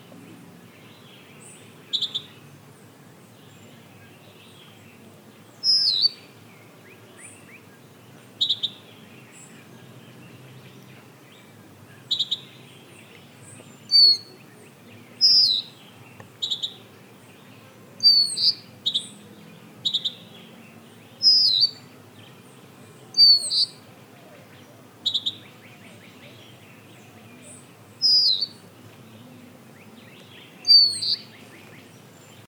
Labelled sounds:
Antillean Euphonia (Chlorophonia musica)